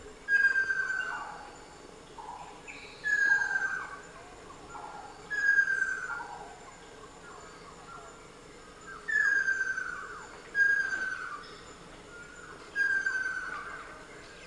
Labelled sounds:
Ruddy Kingfisher (Halcyon coromanda)
- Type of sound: call, song
- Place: Lake Kapeta, Siau Island, Indonesia
- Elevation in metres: 260
- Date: 2016-05-26 07:30